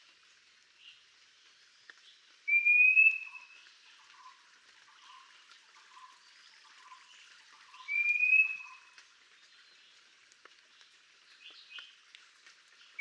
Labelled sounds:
Marbled Wren-Babbler (Turdinus marmoratus)
- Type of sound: song